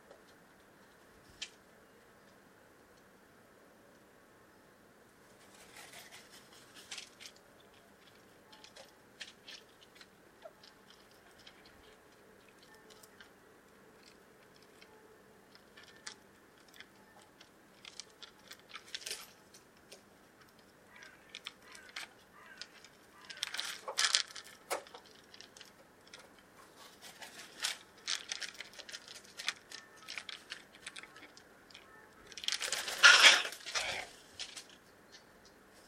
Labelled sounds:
Hooded Crow (Corvus cornix)